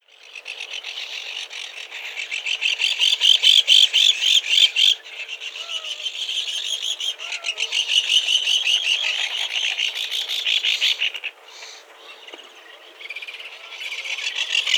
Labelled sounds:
Least Auklet (Aethia pusilla)
- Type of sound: call
- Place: St. Paul Island, Alaska, United States
- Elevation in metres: 3
- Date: 2012-05-13 12:30
- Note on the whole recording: Gathering near the breeding grounds in advance of breeding